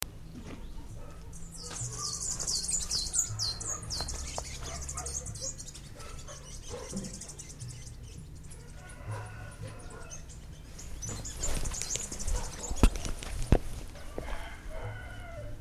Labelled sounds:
Blue-and-yellow Tanager (Rauenia bonariensis)
- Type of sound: call
- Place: Urubamba, Cuzco, Peru
- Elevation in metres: 2885